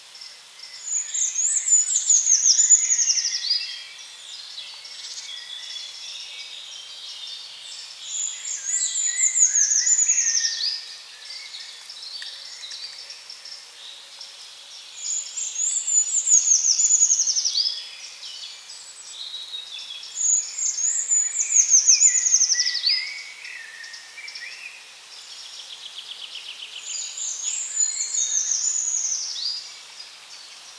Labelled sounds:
Eurasian Treecreeper (Certhia familiaris)
- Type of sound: song
- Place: Hesse (near Dreieich), Darmstadt, Hessen, Germany
- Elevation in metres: 160
- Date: 2017-05-14 14:30